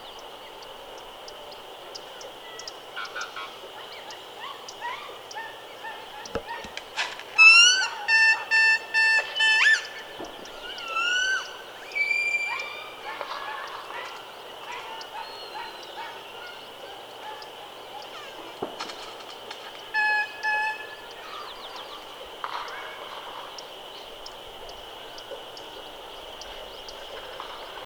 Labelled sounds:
Great-tailed Grackle (Quiscalus mexicanus)
- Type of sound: call